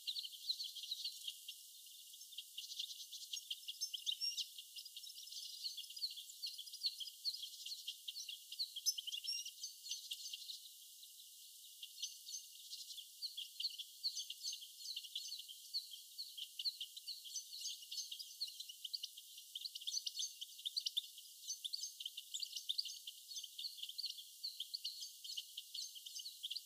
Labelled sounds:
European Goldfinch (Carduelis carduelis)